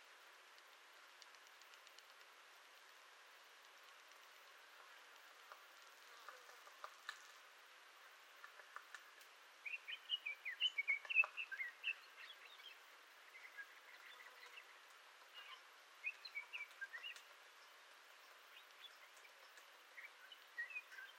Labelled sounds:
Scott's Oriole (Icterus parisorum)
- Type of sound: subsong